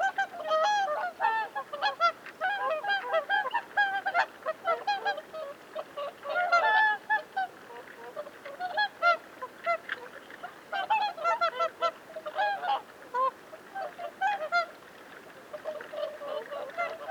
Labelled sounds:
Whooper Swan (Cygnus cygnus)
- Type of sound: call